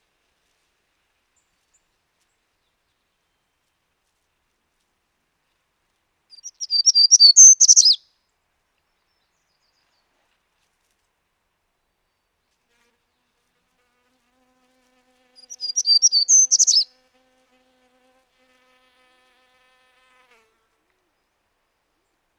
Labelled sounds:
Hermit Warbler (Setophaga occidentalis)
- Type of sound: song